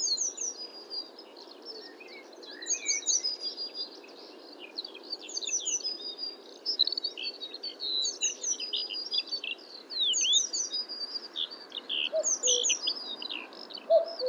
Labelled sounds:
Common Cuckoo (Cuculus canorus)
- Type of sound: call